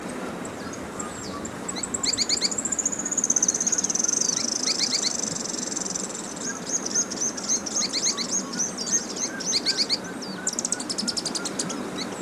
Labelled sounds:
White-crested Tyrannulet (Serpophaga subcristata)
- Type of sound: ID certainty 100%. Possibly only voice at end of recording. (Archiv. tape 381 side B track 6 seq. C)